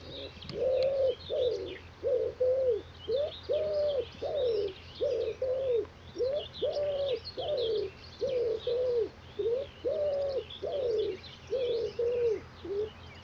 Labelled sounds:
Common Wood Pigeon (Columba palumbus)
- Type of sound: Song
- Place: Gedser, Gedser bird observatory and ringing station (GFU), Denmark
- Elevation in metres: 8
- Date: 2010-06-27 07:10